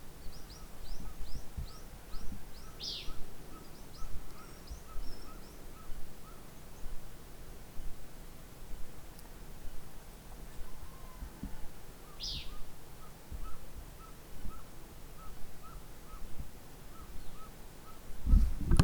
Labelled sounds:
Masked Trogon (Trogon personatus)
- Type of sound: call, song
- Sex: male
- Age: adult
- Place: Reserva Guaquira, Vereda Pueblo Nuevo, Ubaque, Cundinamarca, Colombia
- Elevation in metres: 2800
- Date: 2020-01-06 07:30
- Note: Two males heard calling from forest interior of high andean forest maybe from canopy?. Too distant